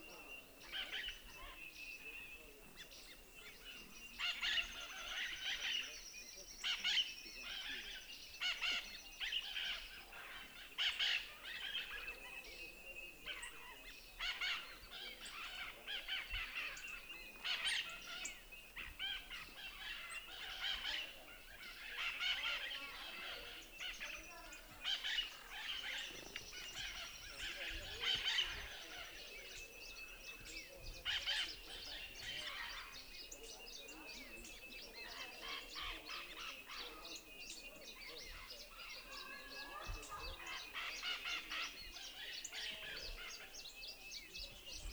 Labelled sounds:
Scarlet-fronted Parakeet (Psittacara wagleri)
- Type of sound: song